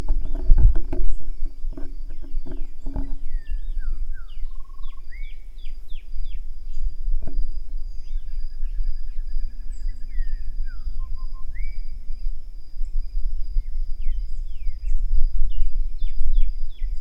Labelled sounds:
Antioquia Wren (Thryophilus sernai)
- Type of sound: song
- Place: Sabanalarga, Antioquia, Colombia
- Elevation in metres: 1100
- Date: 2017-06-14 07:00